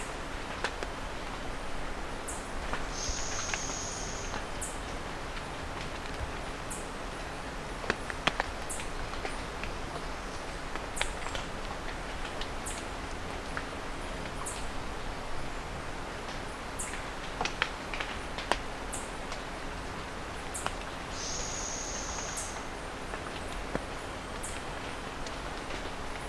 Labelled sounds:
Tourmaline Sunangel (Heliangelus exortis)
- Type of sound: call
- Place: Apía, Risaralda, Colombia
- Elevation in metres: 2620